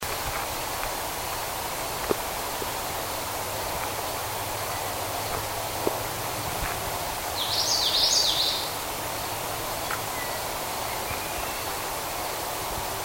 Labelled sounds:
Common Yellowthroat (Geothlypis trichas)
- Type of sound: song
- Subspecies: trichas
- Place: Jane E. Lytle Arboretum (Croton Arboretum), Croton, New York, United States
- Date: 2013-05-16 7:50